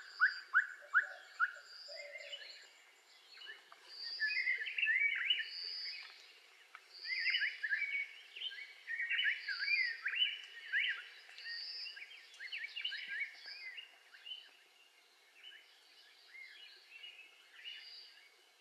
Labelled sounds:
Ferruginous Pygmy Owl (Glaucidium brasilianum)
- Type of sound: song